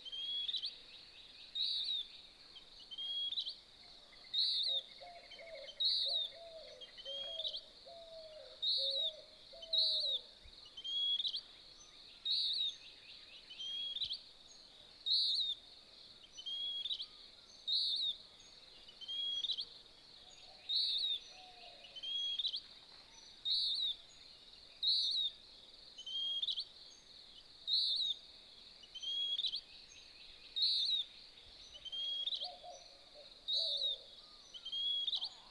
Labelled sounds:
Western Wood Pewee (Contopus sordidulus)
- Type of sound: dawn song